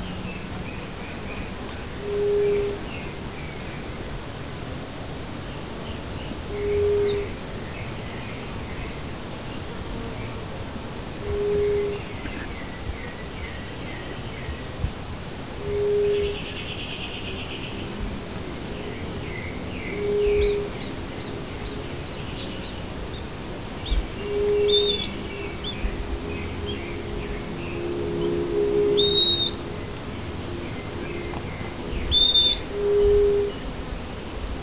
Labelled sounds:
Southern Beardless Tyrannulet (Camptostoma obsoletum)
- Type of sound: song